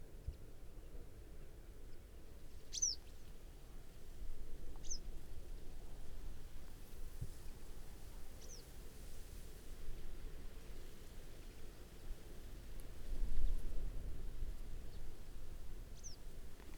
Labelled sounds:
Western Yellow Wagtail (Motacilla flava)
- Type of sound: call, flight call
- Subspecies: flavissima
- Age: adult
- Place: Ryedale District (near West Lutton), North Yorkshire, England, United Kingdom
- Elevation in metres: 110
- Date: 2020-07-29 06:36